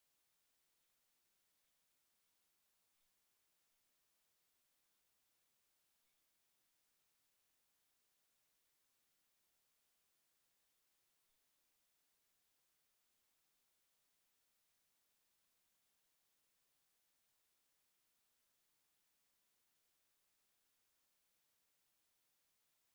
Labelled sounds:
Eurasian Treecreeper (Certhia familiaris)
- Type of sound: call
- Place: Siebentischwald, Augsburg, Bavarian Swabia, Bavaria, Germany
- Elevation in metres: 500
- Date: 2014-10-18 12:30